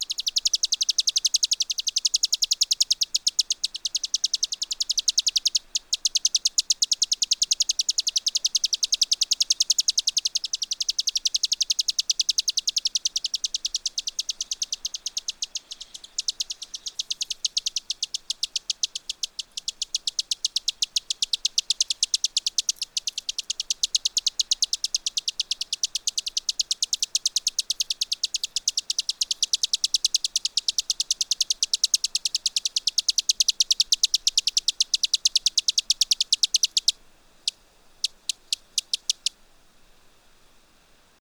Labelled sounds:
Tawny Tit-Spinetail (Sylviorthorhynchus yanacensis)